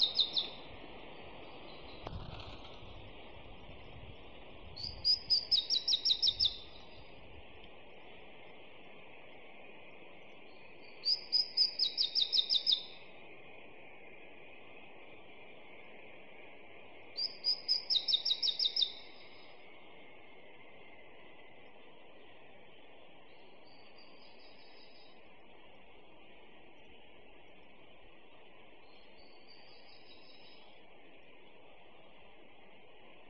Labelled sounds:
Dull-mantled Antbird (Sipia laemosticta)
- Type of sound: song